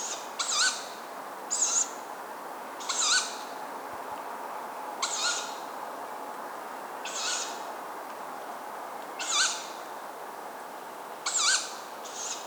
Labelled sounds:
Tawny Owl (Strix aluco)
- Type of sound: begging call